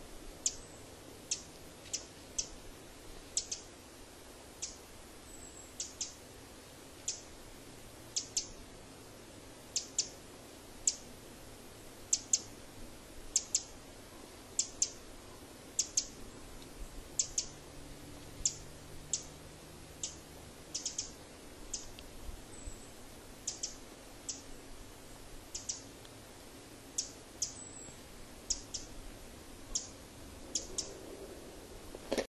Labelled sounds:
Pacific Wren (Troglodytes pacificus)
- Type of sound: call